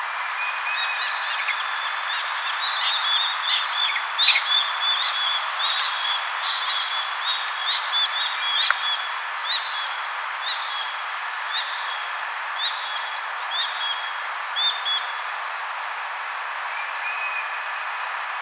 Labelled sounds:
Collared Kingfisher (Todiramphus chloris)
- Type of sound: call
- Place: Tuas, Singapore
- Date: 2020-04-05 17:47
- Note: The two "pip" notes towards the end from a White-throated Kingfisher